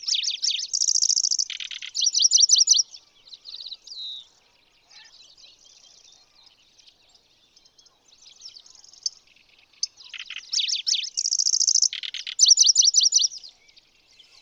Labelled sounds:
Pallas's Grasshopper Warbler (Helopsaltes certhiola)
- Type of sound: song